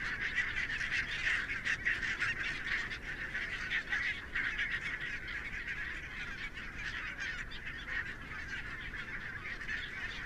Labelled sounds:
Barnacle Goose (Branta leucopsis)